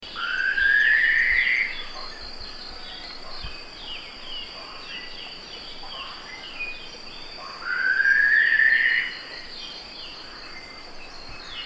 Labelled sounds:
Black-faced Pitta (Pitta anerythra)
- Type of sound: song
- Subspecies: anerythra
- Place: Isabel Island - 500m sw of Tiratonga village, Solomon Islands
- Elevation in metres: 500
- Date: 2015-09-22 05:57
- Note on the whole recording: Territorial calls that started about 10 minutes before light - answered by another bird in an adjacent area and presumed to be one of a second pair rather than the mate of this bird